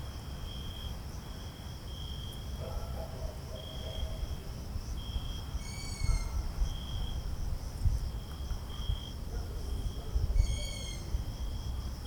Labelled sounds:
Long-eared Owl (Asio otus)